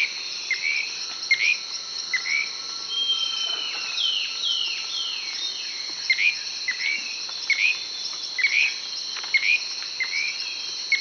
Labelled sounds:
Snow-capped Manakin (Lepidothrix nattereri)
- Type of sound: song